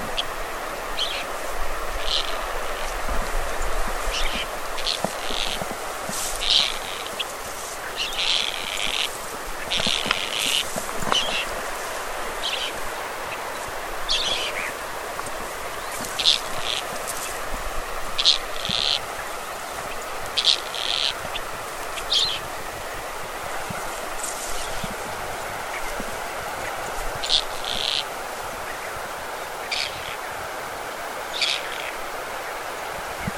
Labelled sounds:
Tibetan Partridge (Perdix hodgsoniae)
- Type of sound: song
- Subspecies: sifanica
- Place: Ganzi, Sichuan, China
- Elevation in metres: 3600
- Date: 2010-08-24 10:30
- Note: a single bird showed first, later than followed by a bigger flock (XC399543)